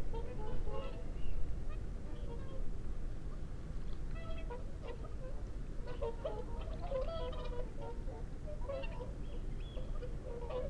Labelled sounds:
Whooper Swan (Cygnus cygnus)